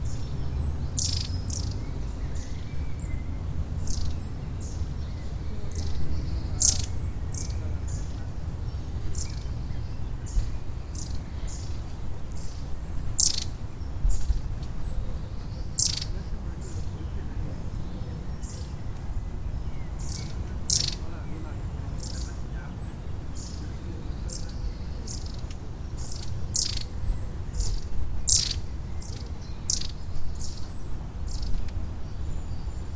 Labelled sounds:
Long-tailed Tit (Aegithalos caudatus)
- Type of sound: song